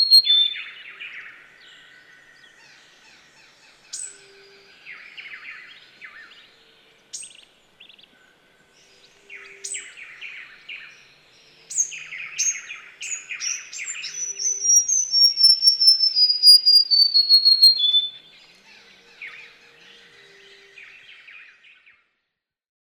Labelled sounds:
White-rimmed Warbler (Myiothlypis leucoblephara)
- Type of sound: song